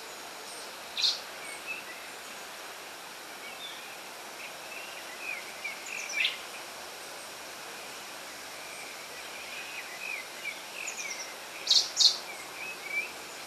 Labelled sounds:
Common Blackbird (Turdus merula)